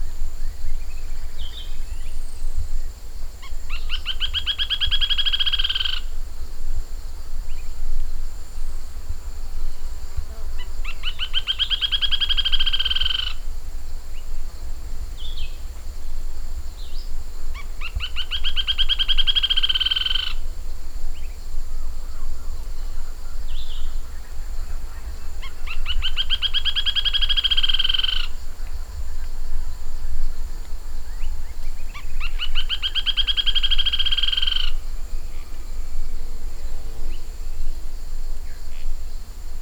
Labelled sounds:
Cinereous-breasted Spinetail (Synallaxis hypospodia)
- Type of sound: song